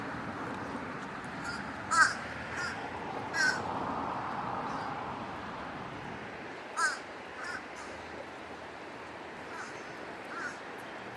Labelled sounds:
Fish Crow (Corvus ossifragus)
- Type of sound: call
- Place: E Capitol St SE & 46th St SE (near Washington), Prince George's County, District of Columbia, United States
- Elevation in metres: 20
- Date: 2018-12-02 08:30